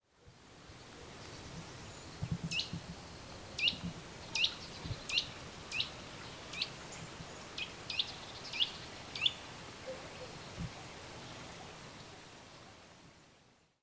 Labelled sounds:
Eurasian Nuthatch (Sitta europaea)
- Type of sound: call
- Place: Alvega e Concavada (near Concavada), Abrantes, Santarém, Portugal
- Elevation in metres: 60
- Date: 2021-01-16 17:00